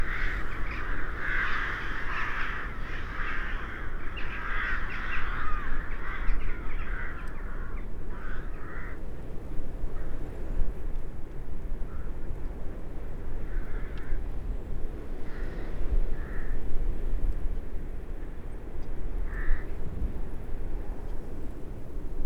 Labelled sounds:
Rook (Corvus frugilegus)
- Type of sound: call
- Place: Ryedale District (near West Lutton), North Yorkshire, England, United Kingdom
- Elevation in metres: 100
- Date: 2016-01-25 08:18